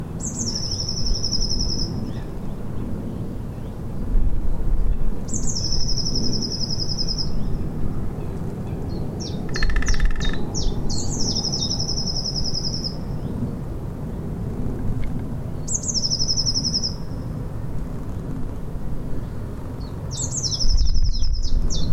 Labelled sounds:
Eurasian Blue Tit (Cyanistes caeruleus)
- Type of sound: song
- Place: Antwerpen, Antwerpen, Vlaams Gewest, Belgium
- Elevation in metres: 0
- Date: 2015-04-12 10:00